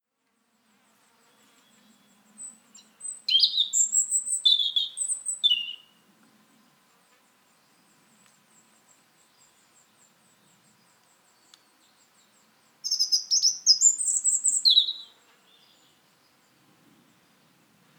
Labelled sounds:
European Robin (Erithacus rubecula)
- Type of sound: song
- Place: Beni M Tir, Ain Draham, Jendouba, Tunisia
- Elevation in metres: 600
- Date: 2015-05-13 16:30